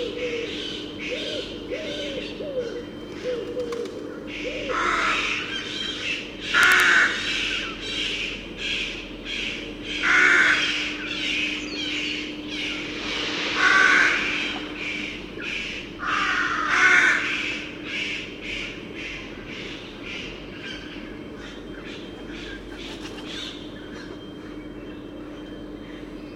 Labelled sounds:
Rook (Corvus frugilegus)